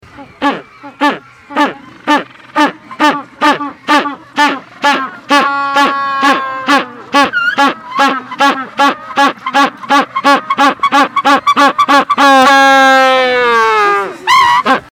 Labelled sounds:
Magellanic Penguin (Spheniscus magellanicus)
- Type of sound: song
- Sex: male
- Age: adult
- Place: Isla Martillo, Estancia Haberton, Tierra del Fuego, Argentina
- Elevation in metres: 0
- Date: 2020-01-14 10:30